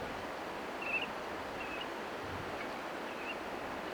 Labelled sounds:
Common Ringed Plover (Charadrius hiaticula)
- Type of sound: modulated calls, nocturnal flight call
- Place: Île-de-Sein, Finistère, Bretagne, France
- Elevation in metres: 0
- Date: 2020-08-31 00:00